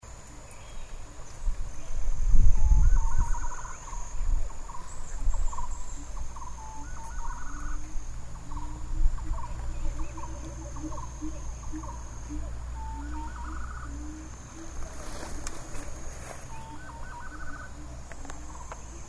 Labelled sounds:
Green Broadbill (Calyptomena viridis)
- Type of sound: call
- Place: Fraser's Hill, Pahang, Malaysia
- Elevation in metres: 1100
- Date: 2011-09-10 07:30